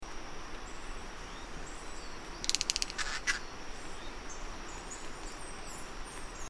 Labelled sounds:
White-headed Wren (Campylorhynchus albobrunneus)
- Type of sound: call
- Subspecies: harterti
- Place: RNA Las Tangaras, Choco, Colombia
- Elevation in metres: 1800
- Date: 2011-06-24 09:00
- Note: natural vocalization; in this cut a few clicking sounds (presumably mechanical) can be heard before the main vocal call. I heard these clicking sounds quite a bit from this species